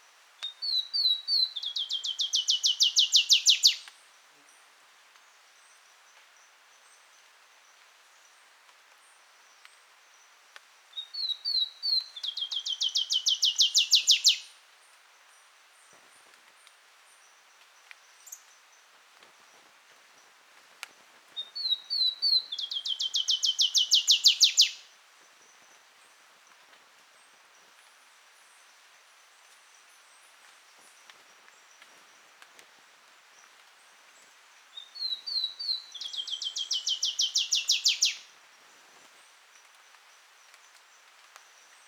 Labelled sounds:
Buff-rumped Warbler (Myiothlypis fulvicauda)
- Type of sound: song